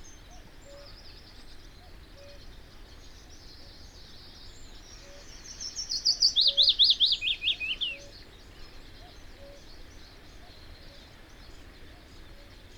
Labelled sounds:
Willow Warbler (Phylloscopus trochilus)
- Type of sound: song